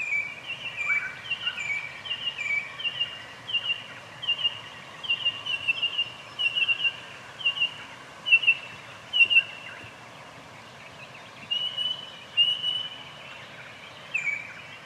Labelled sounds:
Noisy Miner (Manorina melanocephala)
- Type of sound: dawn song